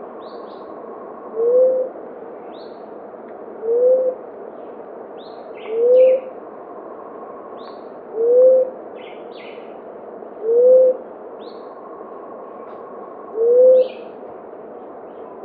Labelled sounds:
Blue-headed Quail-Dove (Starnoenas cyanocephala)
- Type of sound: song